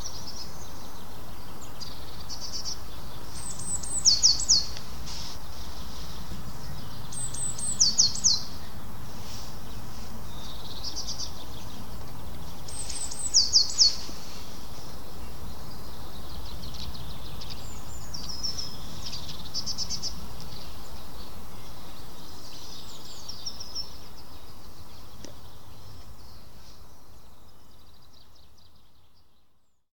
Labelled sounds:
Eurasian Blue Tit (Cyanistes caeruleus)
- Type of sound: call